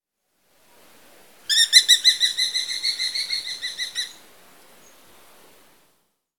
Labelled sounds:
Fiji Goshawk (Accipiter rufitorques)
- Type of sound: call
- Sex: male
- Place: Rakiraki (near Volivoli), Ra, Western Division, Fiji
- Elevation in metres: 30
- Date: 2017-05-02 09:30